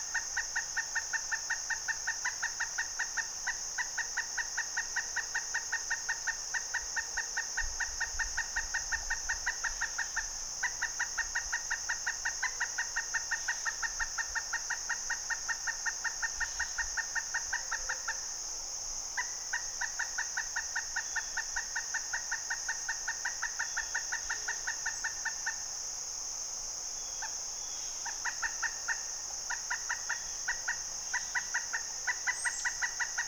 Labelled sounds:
Pileated Woodpecker (Dryocopus pileatus)
- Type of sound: call